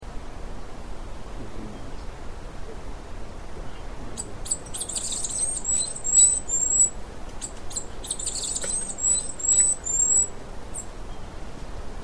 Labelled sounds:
Masked Flowerpiercer (Diglossa cyanea)
- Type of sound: song
- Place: Río Milluni low camp, near Titi Amaya; Inquisivi, La Paz, Bolivia
- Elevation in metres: 3100
- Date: 1993-11-20 7:30
- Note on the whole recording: A pair, one singing.Also some of my pishing is audible